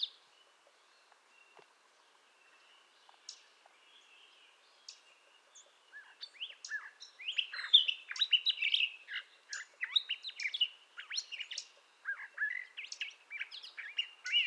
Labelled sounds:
Curve-billed Thrasher (Toxostoma curvirostre)
- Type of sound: song